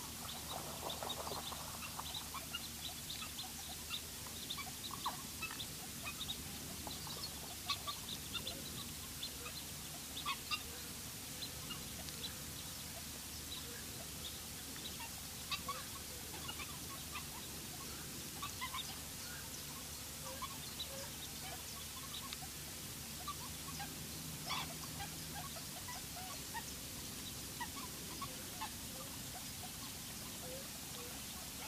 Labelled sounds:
Black-winged Stilt (Himantopus himantopus)
- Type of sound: call